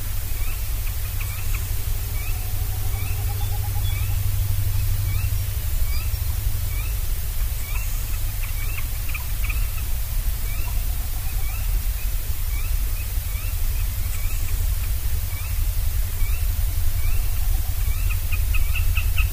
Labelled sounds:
Wilson's Snipe (Gallinago delicata)